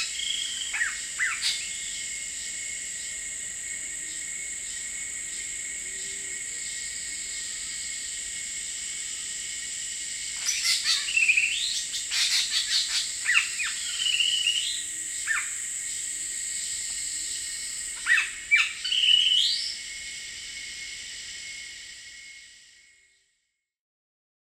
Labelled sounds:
Tooth-billed Bowerbird (Scenopoeetes dentirostris)